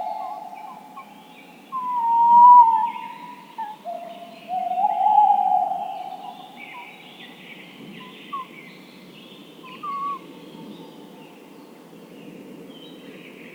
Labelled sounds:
Tawny Owl (Strix aluco)